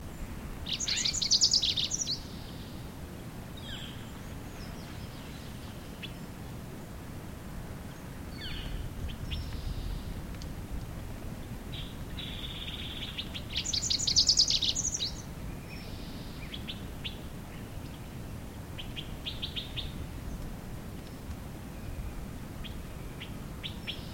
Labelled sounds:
Rufous-crowned Sparrow (Aimophila ruficeps)
- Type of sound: song
- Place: Rubio Canyon, Altadena, San Gabriel Mountains, Los Angeles County, California, United States
- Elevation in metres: 550
- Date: 2017-02-02 07:56